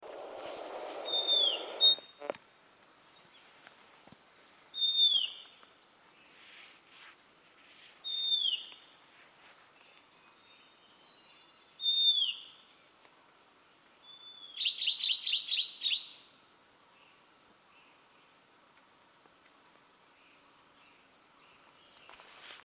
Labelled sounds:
Long-billed Wren-Babbler (Napothera malacoptila)
- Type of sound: call, song
- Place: Near Tiwari Gaon, Arunachal Pradesh, India
- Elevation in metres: 1400
- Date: 2019-04-11 12:13
- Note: Two birds were seen; most likely male and female; continue with XC472364